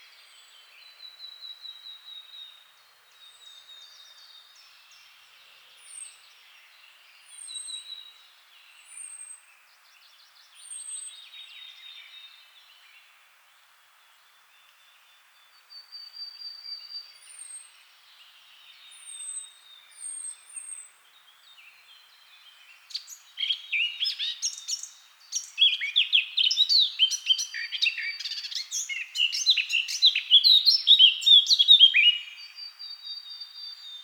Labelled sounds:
Eurasian Blackcap (Sylvia atricapilla)
- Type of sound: song